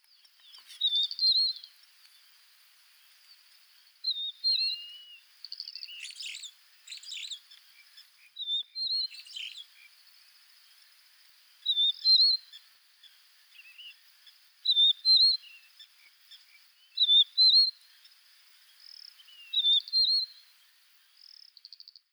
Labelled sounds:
Rufous-naped Lark (Mirafra africana)
- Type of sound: song
- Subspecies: athi
- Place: Swara Plains Conservancy, Lukenya, Machakos County, Kenya
- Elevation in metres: 1600
- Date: 2020-02-01 08:45
- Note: Perched on top of bush. Same bird as XC523629 and XC523631, but different song variant